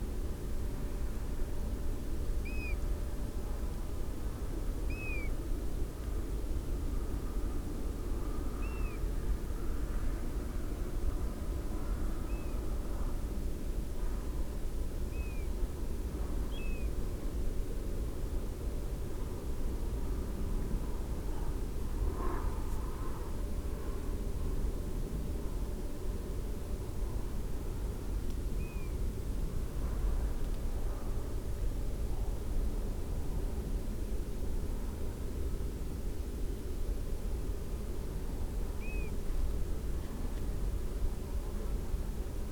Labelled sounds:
European Golden Plover (Pluvialis apricaria)
- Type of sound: flight call
- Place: Ryedale District (near Helperthorpe), North Yorkshire, England, United Kingdom
- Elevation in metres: 80
- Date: 2011-08-25 21:04